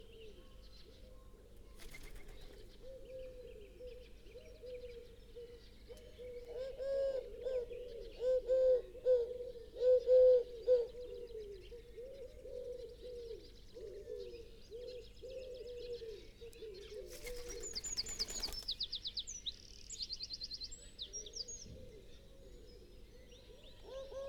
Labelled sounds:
Eurasian Collared Dove (Streptopelia decaocto)
- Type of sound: song
- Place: Ryedale District (near Helperthorpe), North Yorkshire, England, United Kingdom
- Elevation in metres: 80
- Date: 2015-05-07 05:37
- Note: Collared dove song? ... not filtered ... parabolic ... bird on nest